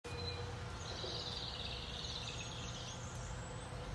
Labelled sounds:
Rufous-tailed Robin (Larvivora sibilans)
- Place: Shangrao Shi, Jiangxi Sheng, China
- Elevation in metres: 70
- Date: 2021-04-19 10:30